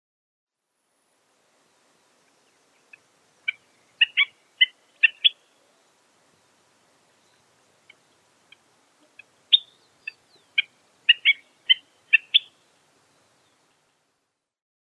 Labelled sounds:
Warbling Doradito (Pseudocolopteryx flaviventris)
- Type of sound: song
- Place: Estancia El Potrero (alrededores Puerto Unzue), Gualeguaychu_Entre Rios, Argentina
- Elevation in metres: 39
- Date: 2008-11-27